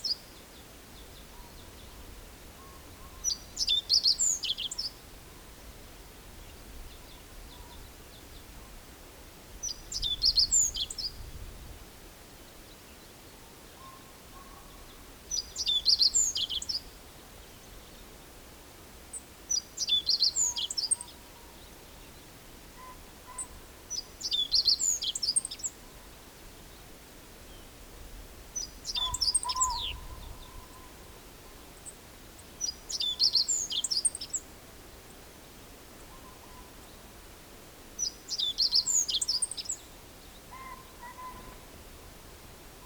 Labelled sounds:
Meadow Bunting (Emberiza cioides)